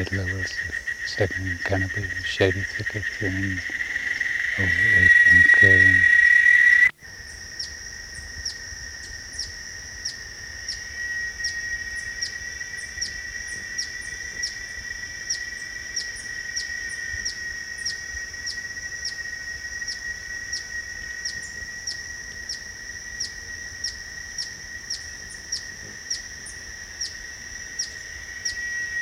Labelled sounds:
Black-throated Mango (Anthracothorax nigricollis)
- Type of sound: song